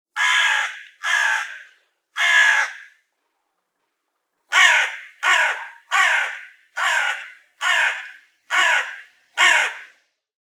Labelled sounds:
Hooded Crow (Corvus cornix)
- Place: Kragujevac, Šumadijski okrug, Serbia
- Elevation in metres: 240
- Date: 2022-11-29 11:00